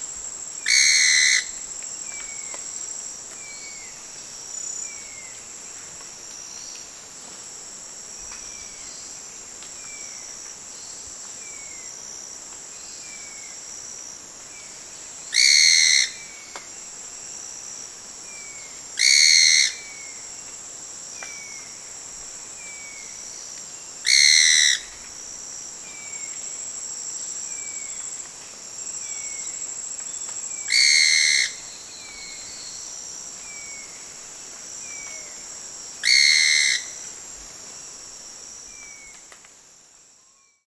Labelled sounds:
Double-banded Pygmy Tyrant (Lophotriccus vitiosus)
- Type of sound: song